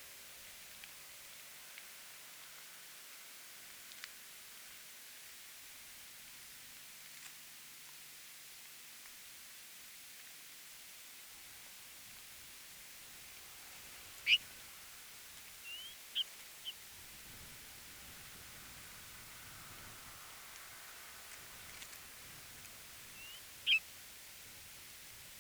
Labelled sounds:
Bar-tailed Lark (Ammomanes cinctura)
- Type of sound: call